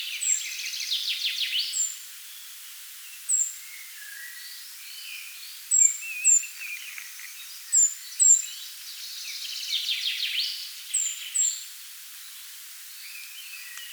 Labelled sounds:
Eurasian Treecreeper (Certhia familiaris)